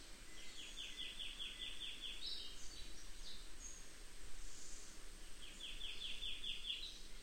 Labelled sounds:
Golden Vireo (Vireo hypochryseus)
- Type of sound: song
- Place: State of Mexico, Mexico
- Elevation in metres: 1200
- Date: 2014-06-28 13:30